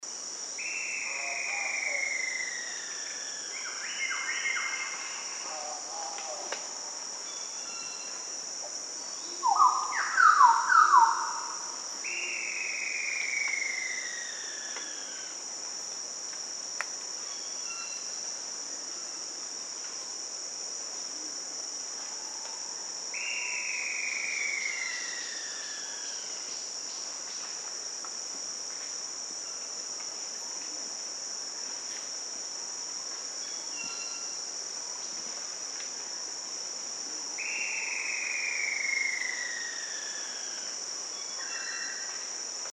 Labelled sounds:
Red-breasted Paradise Kingfisher (Tanysiptera nympha)
- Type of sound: song
- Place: near Malagufuk, Klasow Valley, Sorong, Papua Barat, Indonesia
- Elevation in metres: 100
- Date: 2018-11-16 09:24